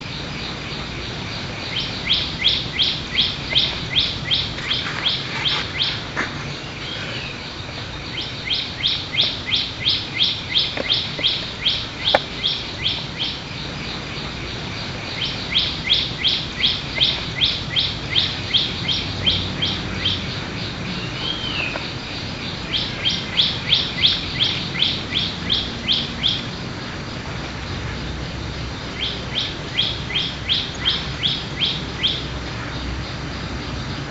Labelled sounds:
Common Tailorbird (Orthotomus sutorius)
- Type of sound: call, song
- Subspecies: longicauda
- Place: Lao Cai, Vietnam
- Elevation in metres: 160
- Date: 2009-04-09 07:00